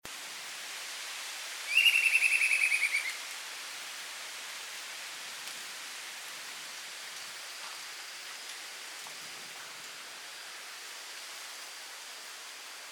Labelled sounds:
Red-billed Scythebill (Campylorhamphus trochilirostris)
- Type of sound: song
- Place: RPPN Estação Veracel, Porto Seguro, Bahia, Brazil
- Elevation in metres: 90
- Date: 2013-01-29 17:00
- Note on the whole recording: Response to playback from a bird (same as in XC123270) perched about 12-15m up in subcanopy of tall trees in white sand forest. Agitated, flitted its wings with every head movement. Playback is edited out, shortening some spaces between vocalizations